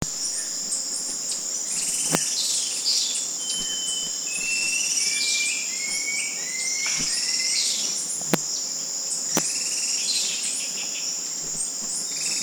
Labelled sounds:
Long-tailed Woodcreeper (Deconychura longicauda)
- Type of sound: song
- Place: Cujubim, Rondônia, Brazil
- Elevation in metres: 110
- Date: 2014-11-13 06:00
- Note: FCF1147 - Fonoteca Casa da Floresta